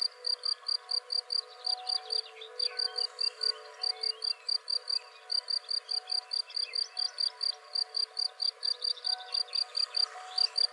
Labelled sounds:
Field Cricket (Gryllus campestris)
- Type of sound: song